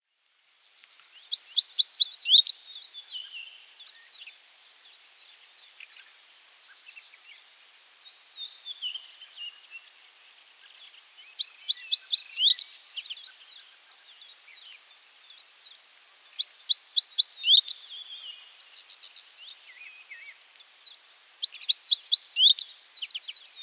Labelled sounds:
Common Reed Bunting (Emberiza schoeniclus)
- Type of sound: song
- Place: Hammervatnet, Levanger, Nord-Trøndelag, Norway
- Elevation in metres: 30
- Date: 2015-05-04 08:30